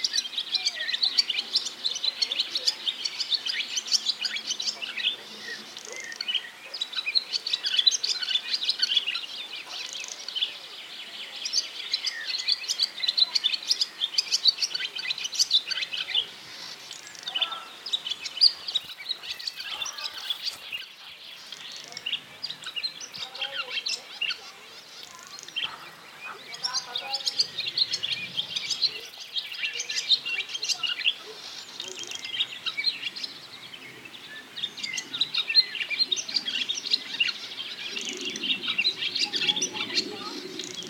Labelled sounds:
Barn Swallow (Hirundo rustica)
- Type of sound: song